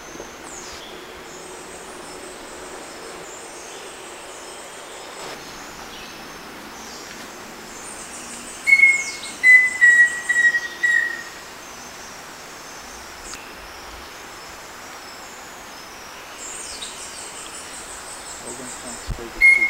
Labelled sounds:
Black-faced Antthrush (Formicarius analis)
- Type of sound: song